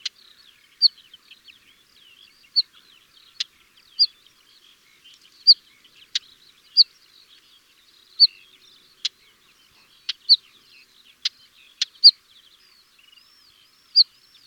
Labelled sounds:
Northern Wheatear (Oenanthe oenanthe)
- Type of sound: alarm call